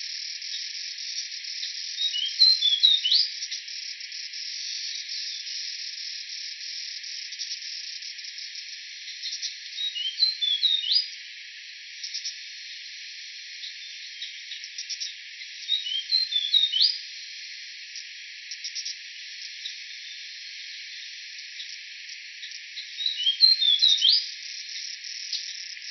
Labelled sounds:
Livingstone's Flycatcher (Erythrocercus livingstonei)
- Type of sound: call, song
- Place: Mbatamila, Mecula, Niassa, Mozambique
- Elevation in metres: 460
- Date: 2016-12-07 11:55
- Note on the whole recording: Two small groups of Livingstone's Flycatcher were on two sides of a clearing and one or two individuals flying back and forth making a lot of noise. It looked like some sort of territorial interaction but based on who could sing the loudest, rather than any overt fighting